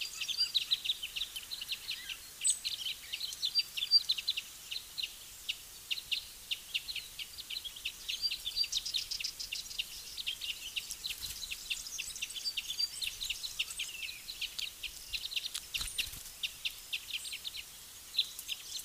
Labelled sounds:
Red Crossbill (Loxia curvirostra)